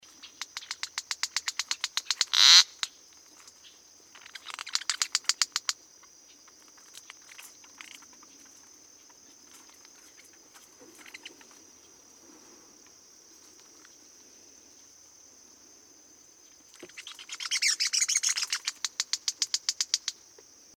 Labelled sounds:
Wren-like Rushbird (Phleocryptes melanops)
- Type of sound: song
- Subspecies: melanops
- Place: Baía de Guaratuba, SC, Brazil
- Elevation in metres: 10
- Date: 2002-07-01 11:40
- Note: Reed bed about 10 km inland from mouth of bay